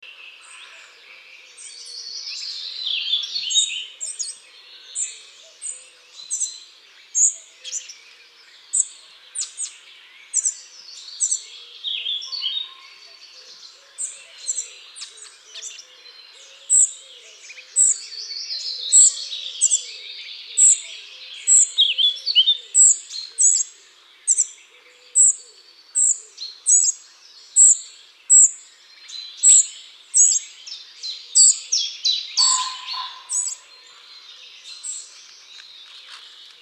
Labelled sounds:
Spotted Flycatcher (Muscicapa striata)
- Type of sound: song
- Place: Haaksbergen, Haaksbergen, Overijssel, Netherlands
- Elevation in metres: 40
- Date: 2017-06-05 06:04